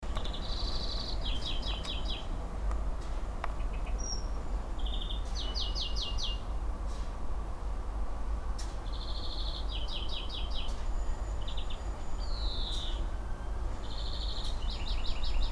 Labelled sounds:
European Greenfinch (Chloris chloris)
- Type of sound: song
- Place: Woodford, London, United Kingdom
- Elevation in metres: 40
- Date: 2014-06-26 11:00
- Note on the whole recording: First time I have noticed a greenfinch here. Not seen, but heard clearly. Up in a tree maybe 18m. Sunny day. Recorded on Edirol R-09 direct to MP3, no editing